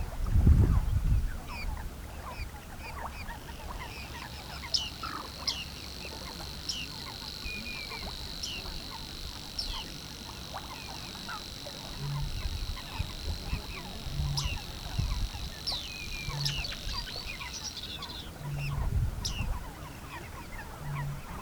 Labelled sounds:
Bearded Reedling (Panurus biarmicus)
- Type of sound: call